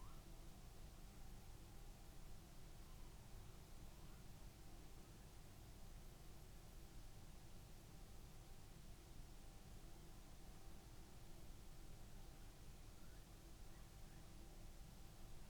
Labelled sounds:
Tawny Owl (Strix aluco)